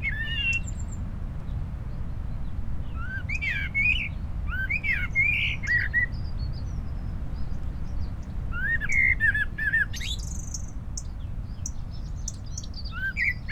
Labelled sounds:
Common Blackbird (Turdus merula)
- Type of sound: song